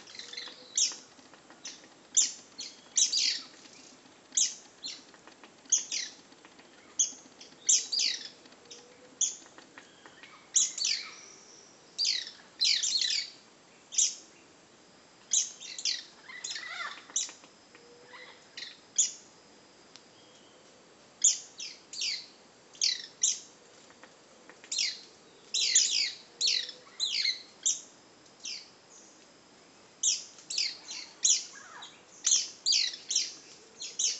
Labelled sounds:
White-bearded Manakin (Manacus manacus)
- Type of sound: call